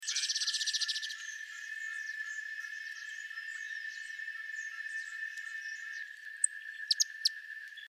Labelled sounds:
White-bellied Tyrannulet (Serpophaga munda)
- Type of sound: call
- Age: adult
- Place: Reserva Paraba Frente Roja (Armonia), Departamento de Cochabamba, Bolivia
- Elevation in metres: 1500
- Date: 2021-11-20 10:16
- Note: RPB of all possible tyrannulets and owl whistles; these vocalizations seem to fit munda